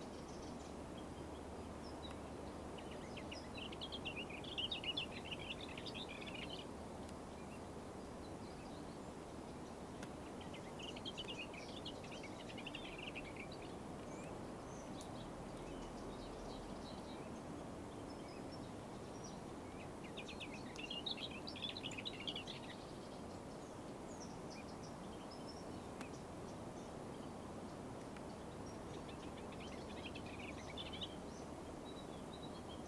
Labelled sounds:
Booted Warbler (Iduna caligata)
- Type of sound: song